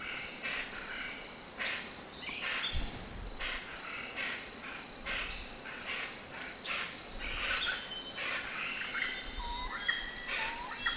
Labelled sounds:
Plain Chachalaca (Ortalis vetula)